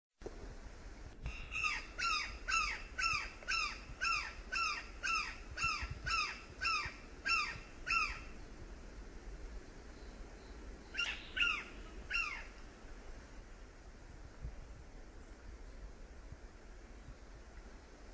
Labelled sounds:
Azure Jay (Cyanocorax caeruleus)
- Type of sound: call
- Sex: female, male
- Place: Reserva Volta Velha, Itapoá, Santa Catarina, Brazil
- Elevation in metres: 10
- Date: 2000-07-15 10:00
- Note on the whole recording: Calls of a rather shy group of five jays in the canopy